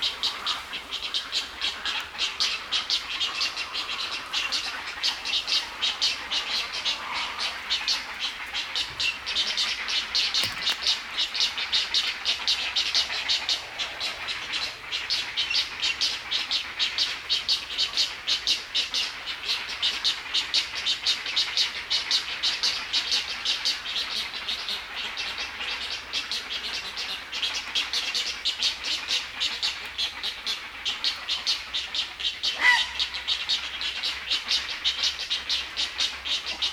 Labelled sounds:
Grey Heron (Ardea cinerea)